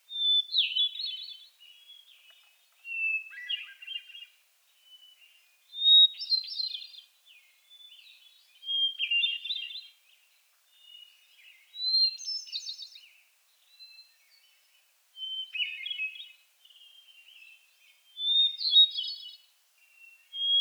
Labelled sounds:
Hermit Thrush (Catharus guttatus)